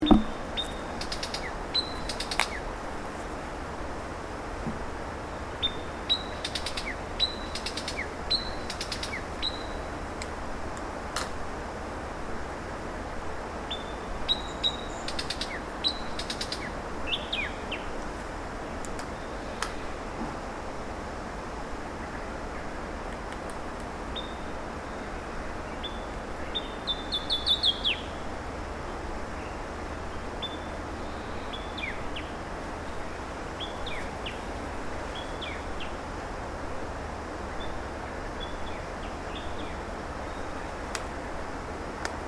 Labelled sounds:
Black-and-white Shrike-flycatcher (Bias musicus)
- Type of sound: alarm call, song
- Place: Lobeke National Park, Headquarters, Mambele, Cameroon
- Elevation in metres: 550
- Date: 2019-03-15 06:30
- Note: A beautiful pair seen on forest edge near the houses. Male was mainly singing in the recording, but female also was doing short alarm calls. Both were foraing together, but male moved in one moment to a different tree and sang for several minutes. This is the first cut. Recoridng distance was 5 meters. Sunny day